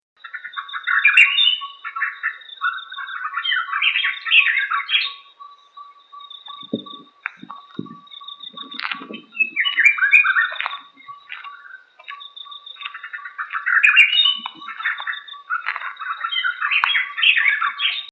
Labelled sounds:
Little Greenbul (Eurillas virens)
- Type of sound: call
- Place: Minziro Forest (1), Tanzania
- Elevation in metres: 1122
- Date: 2010-05-29 17:20